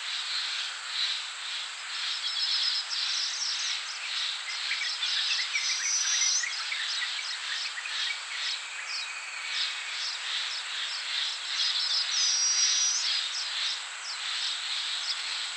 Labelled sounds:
Baya Weaver (Ploceus philippinus)
- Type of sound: song